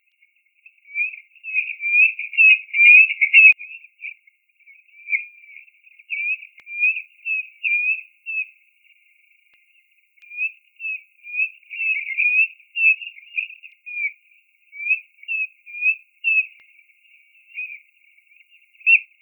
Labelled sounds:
Klaas's Cuckoo (Chrysococcyx klaas)
- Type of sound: call
- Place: Klerksdorp, Southern DC, North West, South Africa
- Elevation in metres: 1400
- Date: 2018-12-05 05:30